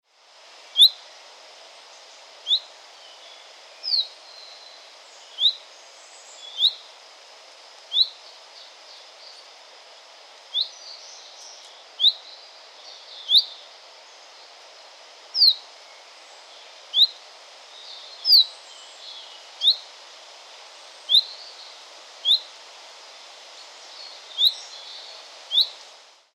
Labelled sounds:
Common Chaffinch (Fringilla coelebs)
- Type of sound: call
- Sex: male
- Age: adult
- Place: Sisalde, Ames, A Coruña, Galicia, Spain
- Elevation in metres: 30
- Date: 2022-04-24 17:00
- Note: Two different calls: one similar to chiffchaff , another similar to iberian chiffchaff